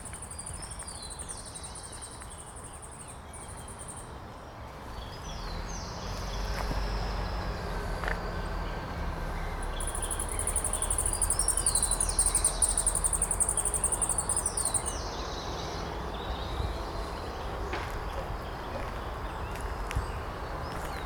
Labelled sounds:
Glittering-bellied Emerald (Chlorostilbon lucidus)
- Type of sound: flight call, song
- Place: Rosario, Rosario, Santa Fe, Argentina
- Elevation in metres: 30
- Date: 2021-09-26 07:30
- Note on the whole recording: Zona semi-urbana